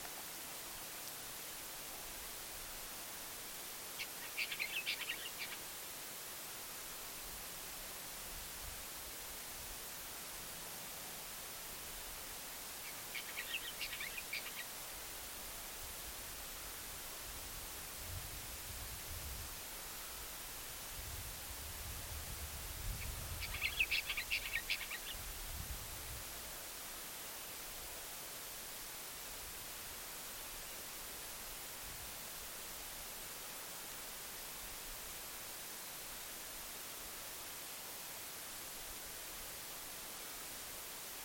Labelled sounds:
White-crowned Wheatear (Oenanthe leucopyga)
- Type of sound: song